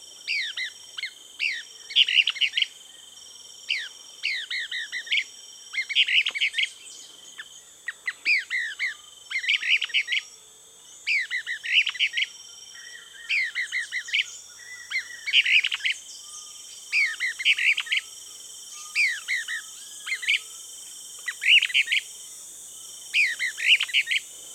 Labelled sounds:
Large Elaenia (Elaenia spectabilis)